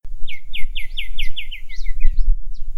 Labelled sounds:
White-winged Becard (Pachyramphus polychopterus)
- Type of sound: song
- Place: Santa Rita do Novo Destino, Goiás, Chácara Jayrson, Brazil
- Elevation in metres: 500
- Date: 2021-01-07 8:03